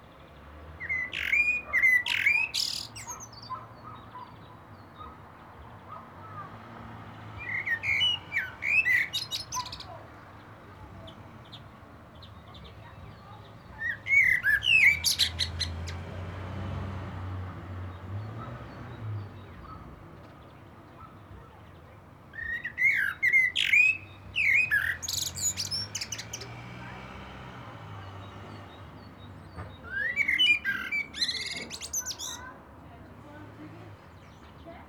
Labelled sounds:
Common Blackbird (Turdus merula)